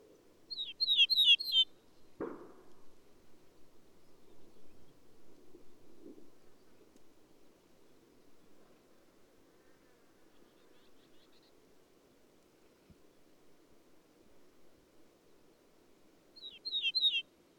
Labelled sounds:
Ortolan Bunting (Emberiza hortulana)
- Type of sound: song
- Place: Wostok, Kazakhstan
- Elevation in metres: 700
- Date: 2011-05-17 09:46